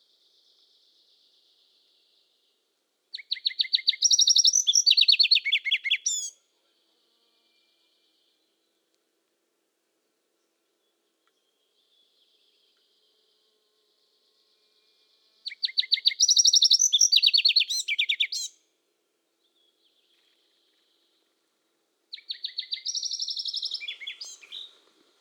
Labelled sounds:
Taiga Flycatcher (Ficedula albicilla)
- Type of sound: song